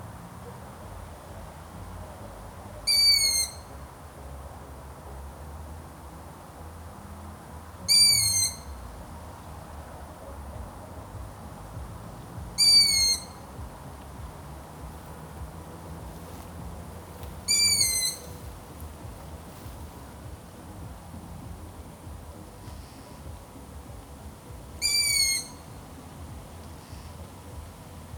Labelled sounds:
Long-eared Owl (Asio otus)
- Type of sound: begging call